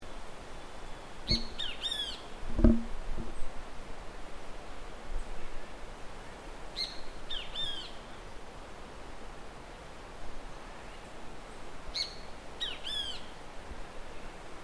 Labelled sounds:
Great Kiskadee (Pitangus sulphuratus)
- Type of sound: song
- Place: Liborina, Antioquia, Colombia
- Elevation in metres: 460
- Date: 2017-07-21 17:30
- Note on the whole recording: Three individuals, singing at forest edge of dry forest near a old trail from Liborina to Buritica. They were perched on long branches in canopy. Recording distance was 15 meters